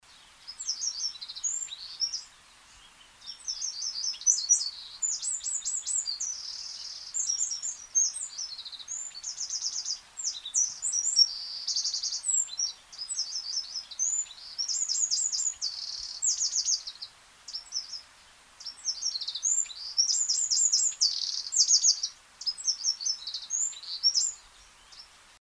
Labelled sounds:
Eurasian Wren (Troglodytes troglodytes)
- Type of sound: song
- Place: Ervedal, Avis, Portalegre, Portugal
- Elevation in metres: 200
- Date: 2015-10-08 08:00